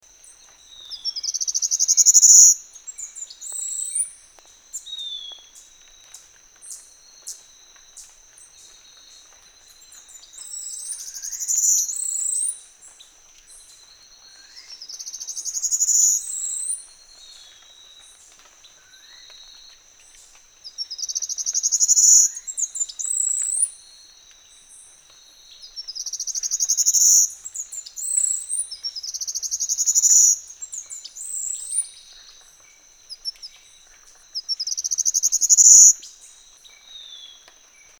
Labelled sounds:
Choco Warbler (Myiothlypis chlorophrys)
- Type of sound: duet, song
- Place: La Union Road, 6.5 km NW of Alto Tambo, Esmeraldas, Ecuador
- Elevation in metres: 680
- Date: 2011-07-31 06:40
- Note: natural vocalization; the male sings the louder, lower pitched song and the female answers with the quieter, higher pitched one